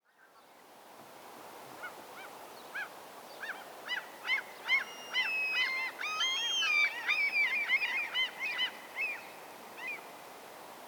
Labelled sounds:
Common Gull (Larus canus)
- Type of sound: call
- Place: Tooma, Jõgeva Parish, Jõgeva County, Estonia
- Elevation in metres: 80
- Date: 2023-04-18 06:00